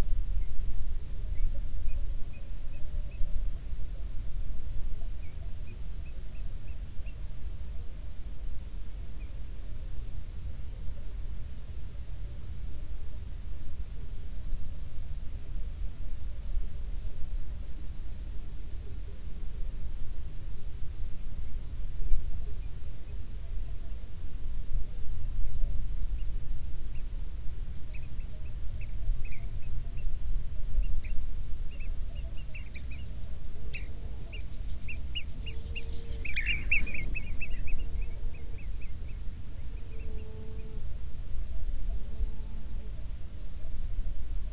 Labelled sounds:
Eurasian Dotterel (Charadrius morinellus)